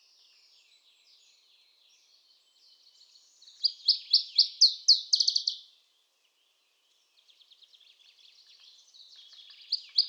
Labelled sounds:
Iberian Chiffchaff (Phylloscopus ibericus)
- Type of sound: song